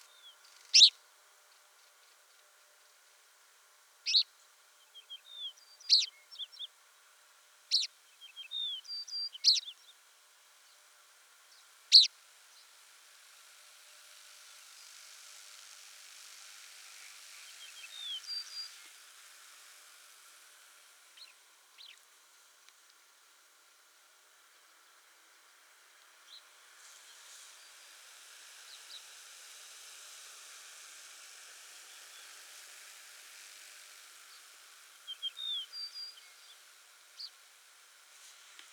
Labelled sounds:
Richard's Pipit (Anthus richardi)
- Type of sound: call, flight call, two types of calls in flight
- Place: Slyudyansky District, Irkutskaya oblast', Russian Federation
- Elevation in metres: 460
- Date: 2019-06-19 06:00